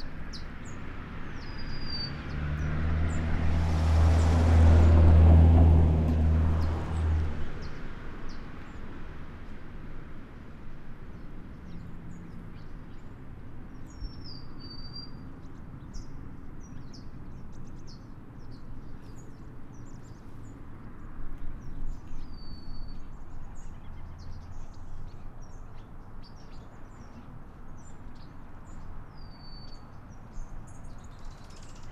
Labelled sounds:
Golden-crowned Sparrow (Zonotrichia atricapilla)
- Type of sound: individuals